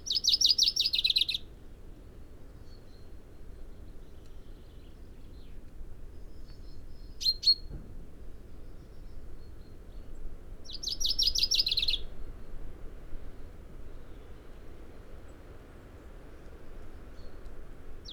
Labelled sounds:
Common Chaffinch (Fringilla coelebs)
- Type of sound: song